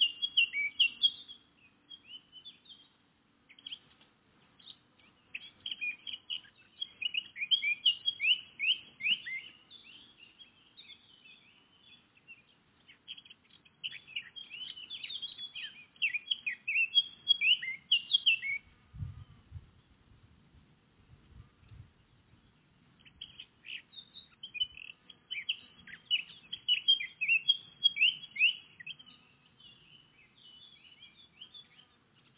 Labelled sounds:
Eurasian Blackcap (Sylvia atricapilla)
- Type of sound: song